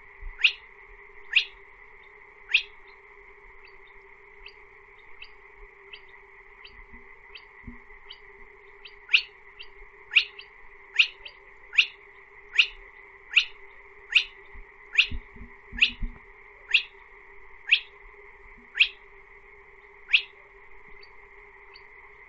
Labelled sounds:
Spotted Crake (Porzana porzana)
- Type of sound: song